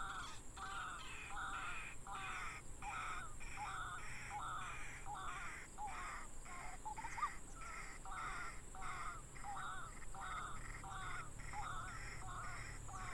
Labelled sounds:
White-breasted Waterhen (Amaurornis phoenicurus)